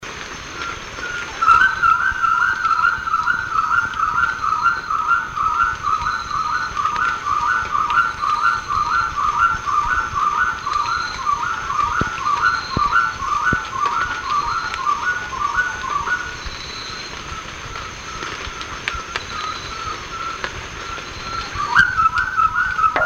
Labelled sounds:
Rufous-fronted Wood Quail (Odontophorus erythrops)
- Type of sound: song
- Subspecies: parambae
- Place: Esmeraldas: 18.5 road km NNW Alto Tambo, Ecuador
- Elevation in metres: 450
- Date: 1992-02-16 6:45